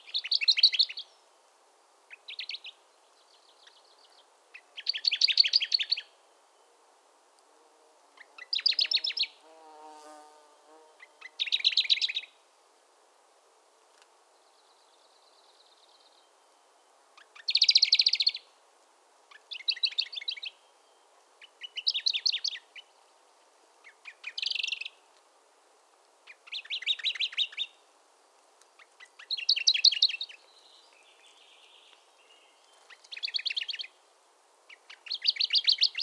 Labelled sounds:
Radde's Warbler (Phylloscopus schwarzi)
- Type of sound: song